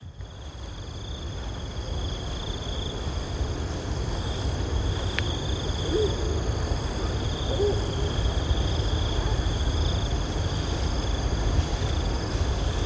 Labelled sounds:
Spotted Wood Owl (Strix seloputo)
- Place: Singapore
- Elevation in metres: 70
- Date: 2021-11-18 19:00